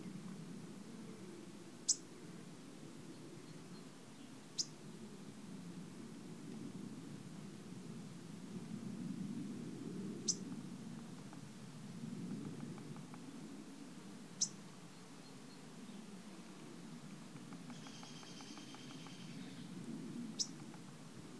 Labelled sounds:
Lucy's Warbler (Leiothlypis luciae)
- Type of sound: call
- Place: Bill Williams River NWR, Arizona, United States
- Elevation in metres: 150
- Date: 2014-04-12 09:00
- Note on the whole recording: Series of a Lucy's Warbler calling as it fed. Ladder-backed Woodpecker in the background tapping and calling